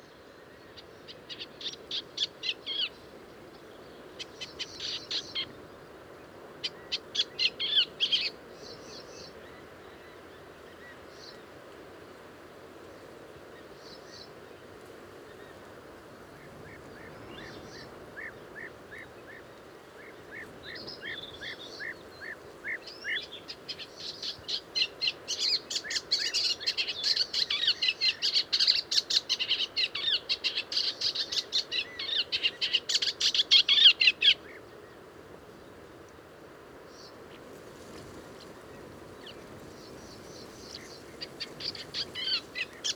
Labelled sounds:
Eastern Olivaceous Warbler (Iduna pallida)
- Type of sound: song
- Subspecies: elaeica
- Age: adult
- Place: Göksu deltası, Silifke, Mersin, Turkey
- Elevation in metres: 0
- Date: 2023-05-06 07:30